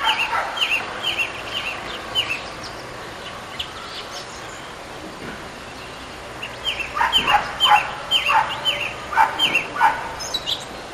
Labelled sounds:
Song Thrush (Turdus philomelos)
- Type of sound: song